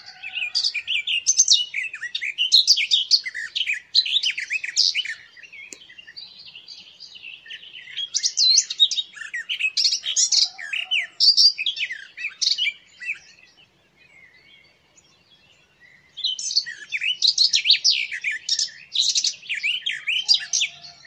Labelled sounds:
Garden Warbler (Sylvia borin)
- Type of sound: song